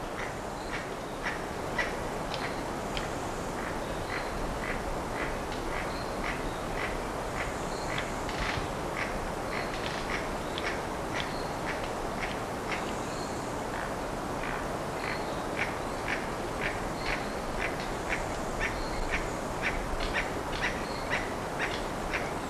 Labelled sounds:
Black-billed Mountain Toucan (Andigena nigrirostris)
- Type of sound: non vocal